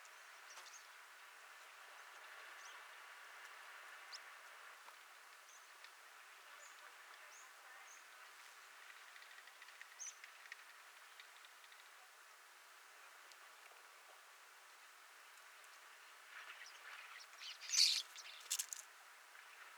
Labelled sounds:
European Rock Pipit (Anthus petrosus)